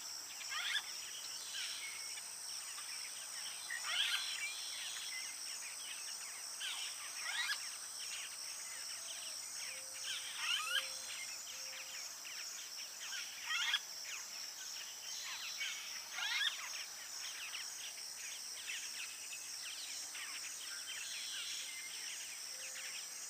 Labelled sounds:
Smooth-billed Ani (Crotophaga ani)
- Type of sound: call